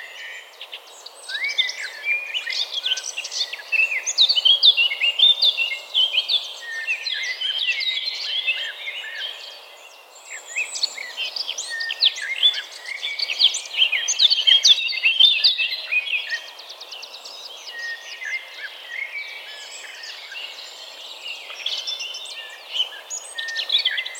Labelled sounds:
Eurasian Blackcap (Sylvia atricapilla)
- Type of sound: song